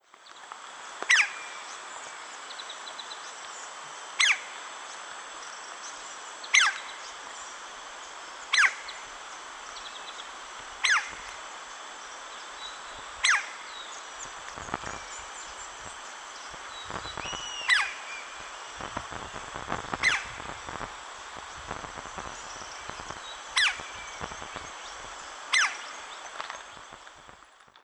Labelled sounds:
White-bellied Woodpecker (Dryocopus javensis)
- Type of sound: call
- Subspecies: parvus
- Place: Teupah Barat, Kabupaten Simeulue, Aceh, Indonesia
- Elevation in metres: 20
- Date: 2017-03-23 11:00